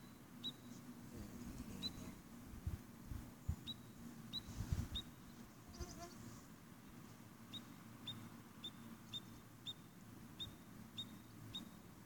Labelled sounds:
Spotted Sandpiper (Actitis macularius)
- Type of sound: call